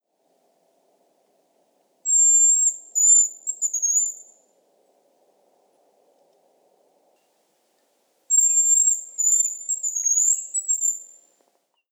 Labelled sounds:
Hazel Grouse (Tetrastes bonasia)
- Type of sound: song
- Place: Baggböle, Umeå, Västerbottens län, Sweden
- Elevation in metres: 10
- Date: 2018-02-28 12:00